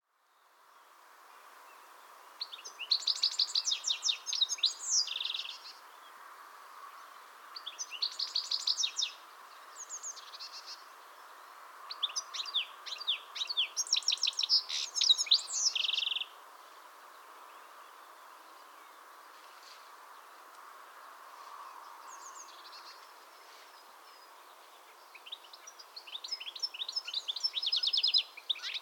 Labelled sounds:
European Goldfinch (Carduelis carduelis)
- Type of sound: song
- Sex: male
- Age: adult
- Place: Angarnsjöängen, Vallentuna Municipality, Stockholms län, Sweden
- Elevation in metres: 10
- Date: 2022-04-30 12:00